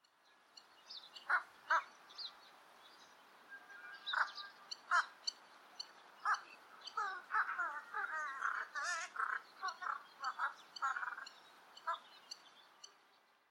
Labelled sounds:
Squacco Heron (Ardeola ralloides)
- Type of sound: call
- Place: Technopôle, Dakar, Senegal
- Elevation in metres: 0
- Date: 2016-04-24 09:00
- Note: Several birds calling from edge of a reed bed and while flying around, including excited calls during interaction between 2-3 birds